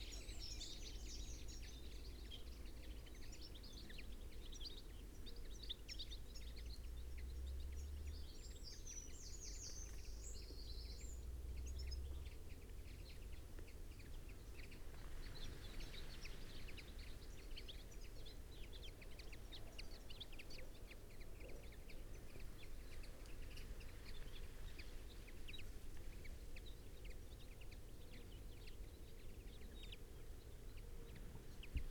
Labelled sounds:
European Goldfinch (Carduelis carduelis)